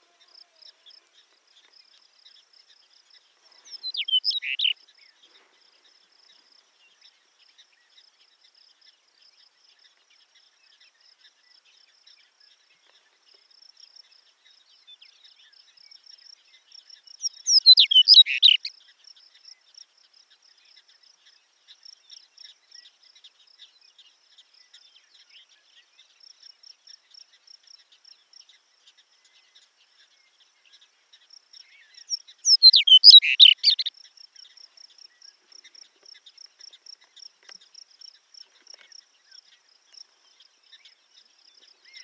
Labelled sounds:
Chestnut-collared Longspur (Calcarius ornatus)